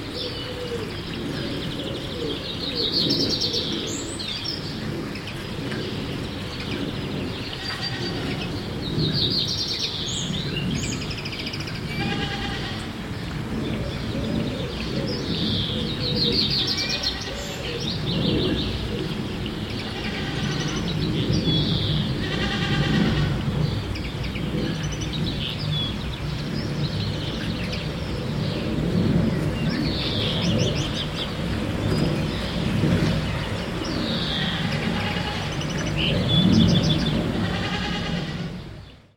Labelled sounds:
Common Redstart (Phoenicurus phoenicurus)
- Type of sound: song